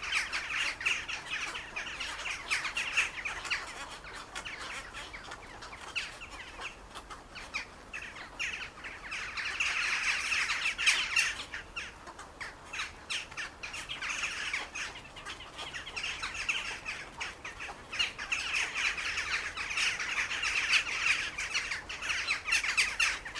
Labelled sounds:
Western Jackdaw (Coloeus monedula)
- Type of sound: call